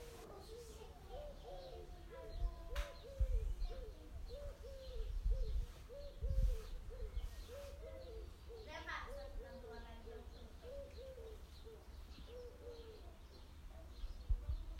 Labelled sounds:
Eurasian Collared Dove (Streptopelia decaocto)
- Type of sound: song
- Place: Terceira Island (near Angra do Heroísmo), Açores, Portugal
- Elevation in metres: 110
- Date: 2019-07-22 18:00